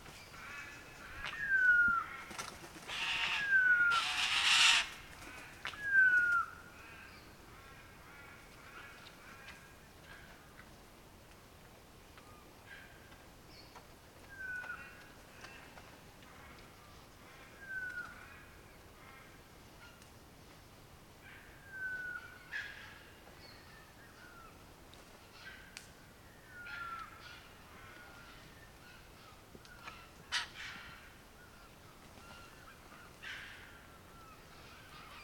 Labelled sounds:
White-winged Chough (Corcorax melanorhamphos)
- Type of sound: alarm call, call, flight call
- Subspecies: melanorhamphos
- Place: You Yangs Regional Park, Geelong, Victoria, Australia
- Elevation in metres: 80
- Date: 2015-06-25 17:00
- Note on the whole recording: A flock of approximately 35-40 individuals encountered in eucalypt forest presumably preparing to roost. Various calls, loudest possibly an alarm call produced by a flock sentry